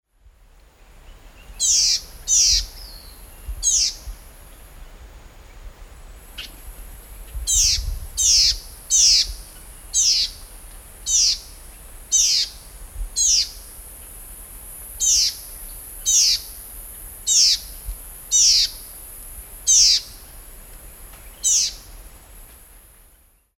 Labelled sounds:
Tawny-faced Gnatwren (Microbates cinereiventris)
- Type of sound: call
- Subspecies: cinereiventris
- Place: Esmeraldas: Playa de Oro, village and vicinity, Río Santiago, Ecuador
- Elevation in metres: 300
- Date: 1997-09-14